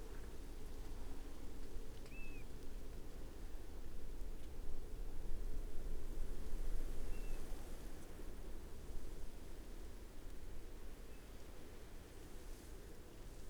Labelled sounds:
European Golden Plover (Pluvialis apricaria)
- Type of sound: call, flight call
- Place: Ryedale District, (near West Lutton), North Yorkshire, England, United Kingdom
- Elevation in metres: 90
- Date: 2021-07-17 06:57
- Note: Golden plover call ... not edited ... background noise